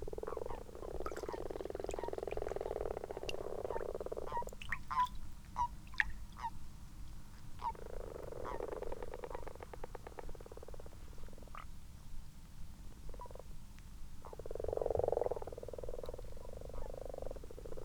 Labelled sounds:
Common Frog (Rana temporaria)
- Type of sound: advertisement call